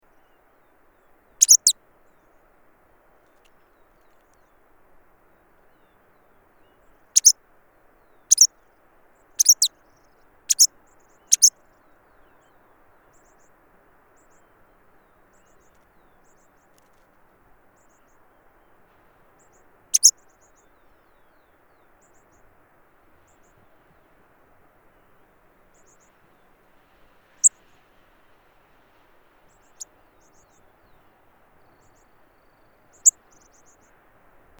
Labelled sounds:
Yellow-bridled Finch (Melanodera xanthogramma)
- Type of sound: call
- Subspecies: xanthogramma
- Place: Garibaldi Pass, Tierra del Fuego, Argentina
- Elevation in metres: 640
- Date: 2011-11-01 13:20
- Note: calls from a male bird, the same as XC89709, from close range in response to playback